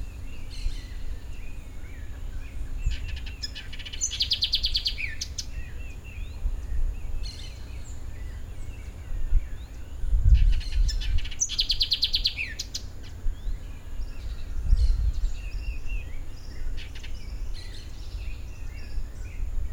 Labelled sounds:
House Wren (Troglodytes aedon)